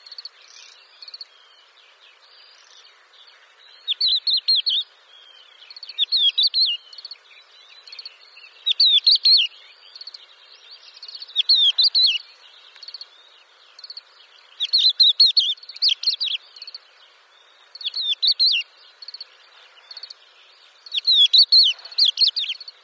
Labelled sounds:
Crested Lark (Galerida cristata)